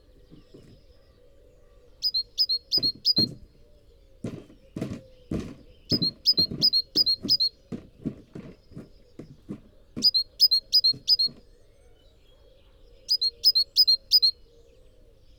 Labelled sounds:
Great Tit (Parus major)
- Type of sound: call